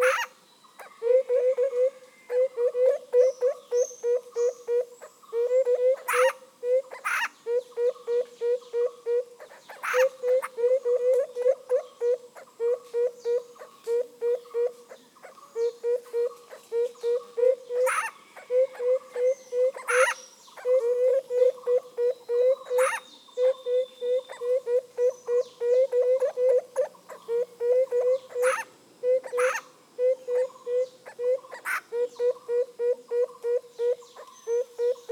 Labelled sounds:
Black Laughingthrush (Melanocichla lugubris)
- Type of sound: song